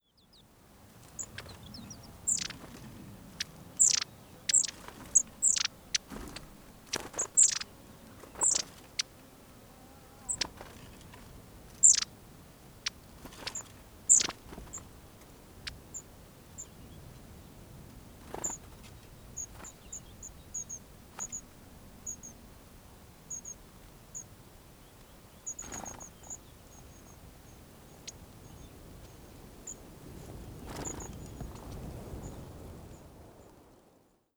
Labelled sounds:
Long-tailed Tit (Aegithalos caudatus)
- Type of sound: call
- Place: El Cerrato (near Quintana del Puente), Palencia, Castile and León, Spain
- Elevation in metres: 800
- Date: 2024-04-09 15:50